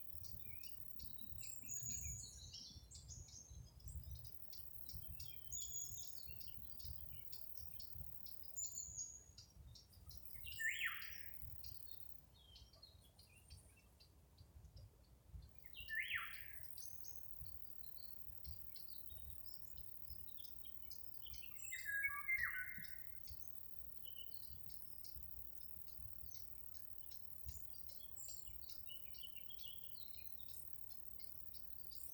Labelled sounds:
Eurasian Golden Oriole (Oriolus oriolus)
- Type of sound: song